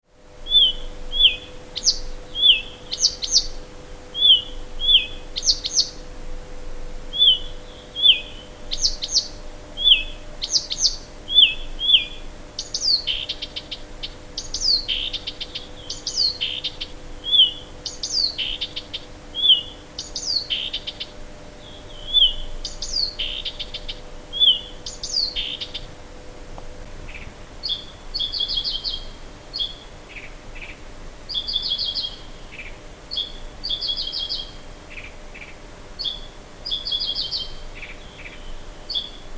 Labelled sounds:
Blyth's Reed Warbler (Acrocephalus dumetorum)
- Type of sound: song
- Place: Eksjö, Jönköping County, Sweden
- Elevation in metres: 25
- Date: 2014-06-03 01:00